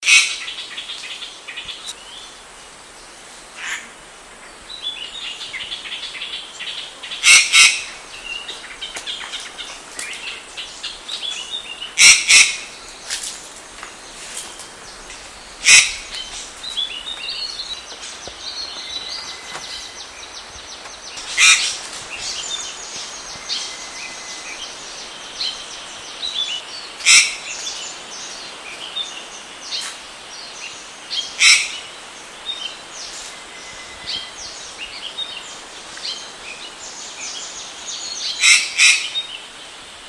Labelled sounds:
Ratchet-tailed Treepie (Temnurus temnurus)
- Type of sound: call
- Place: Kaengkrachan National Park, Thailand
- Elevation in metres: 800
- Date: 2016-02-24 13:00